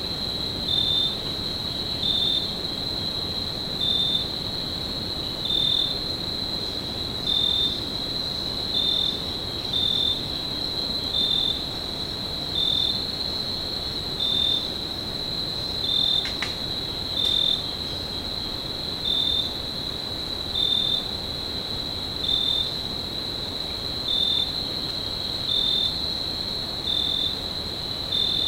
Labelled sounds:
Wattled Guan (Aburria aburri)
- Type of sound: song